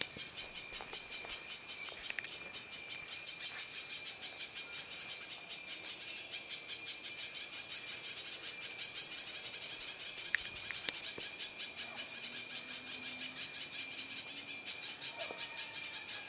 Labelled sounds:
Little Spiderhunter (Arachnothera longirostra)
- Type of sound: call
- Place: Gonikoppal, Kodagu, Karnataka, India
- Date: 2012-08-05